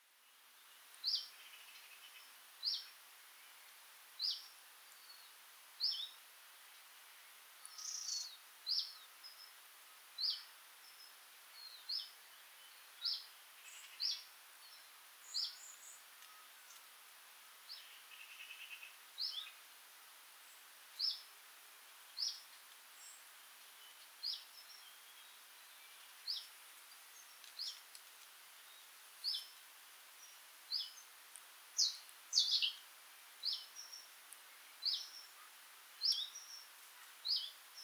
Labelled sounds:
Common Chiffchaff (Phylloscopus collybita)
- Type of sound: call
- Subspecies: collybita
- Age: juvenile
- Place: Hobokense Polder, Antwerpen, Belgium
- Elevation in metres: 0
- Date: 2017-07-19 07:45